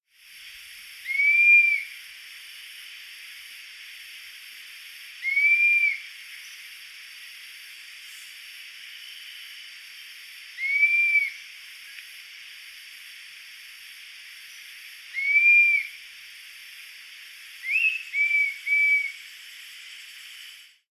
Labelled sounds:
Dusky-capped Flycatcher (Myiarchus tuberculifer)
- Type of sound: call
- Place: Villa Rica Coffee plantations, Pasco, Peru
- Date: 2008-08-02 17:15
- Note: ID certainty 100%. (Archiv. tape 536 side A track 56 seq. A)